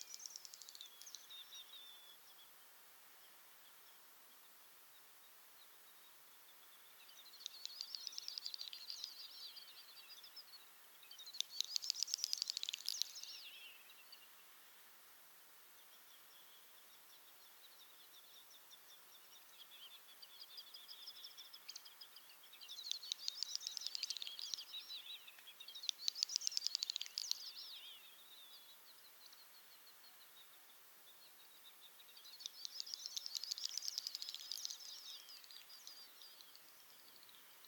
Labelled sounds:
Great Snipe (Gallinago media)
- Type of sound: song